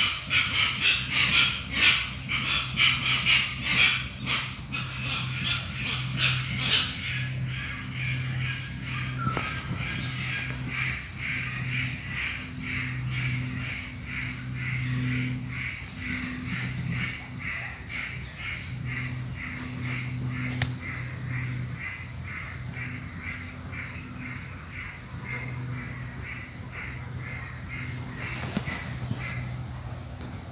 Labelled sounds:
Chestnut Rail (Eulabeornis castaneoventris)